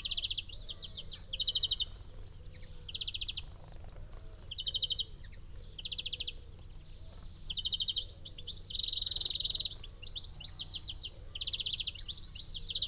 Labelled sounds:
European Goldfinch (Carduelis carduelis)